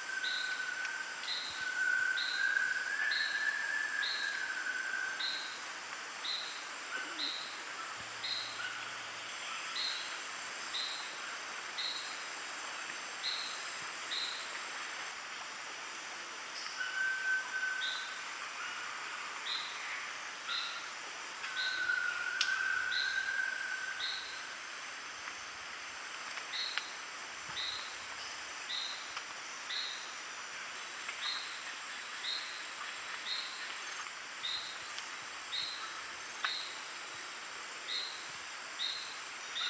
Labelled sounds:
Variegated Tinamou (Crypturellus variegatus)
- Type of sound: song